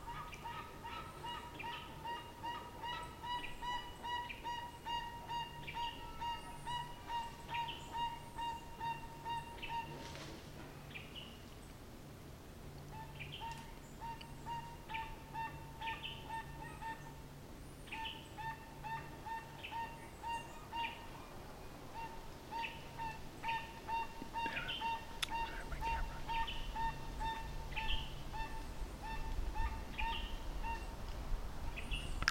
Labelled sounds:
Crested Guan (Penelope purpurascens)
- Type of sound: song